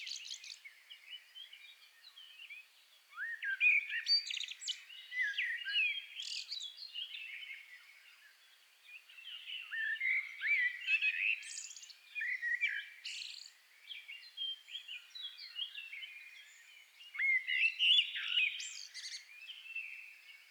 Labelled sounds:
Common Blackbird (Turdus merula)
- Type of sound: song